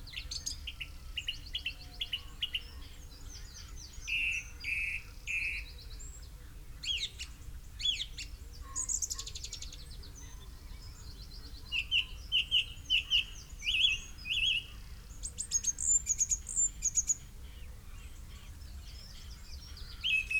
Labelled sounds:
Song Thrush (Turdus philomelos)
- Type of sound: song